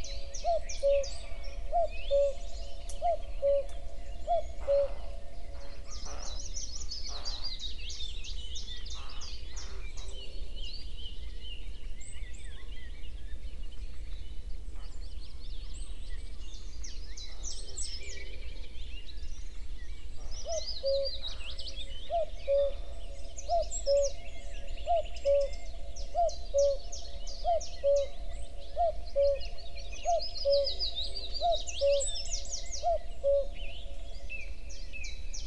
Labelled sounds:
Common Cuckoo (Cuculus canorus)
- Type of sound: song